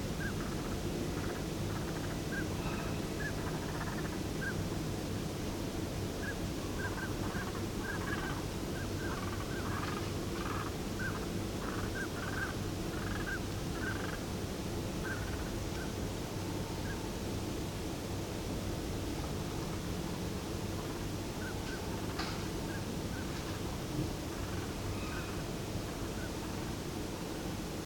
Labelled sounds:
Northern Pintail (Anas acuta)